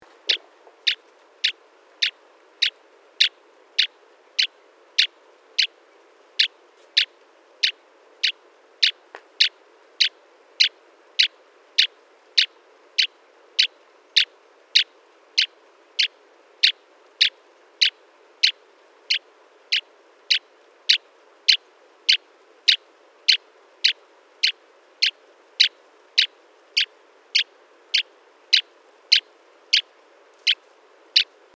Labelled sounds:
Jalca Tapaculo (Scytalopus frankeae)
- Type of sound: song
- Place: Huancas, Junin, Peru
- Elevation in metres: 4220
- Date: 2009-11-25 17:00